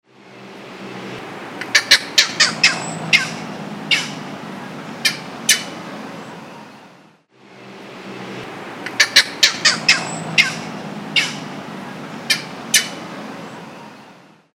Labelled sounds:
Striated Heron (Butorides striata)
- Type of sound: flight call
- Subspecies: striata
- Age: adult
- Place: Ciudad de Loja, Loja, Ecuador
- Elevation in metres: 2100
- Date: 2015-08-27 06:15
- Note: Recorded in Jipiro Park, north of the city. More Information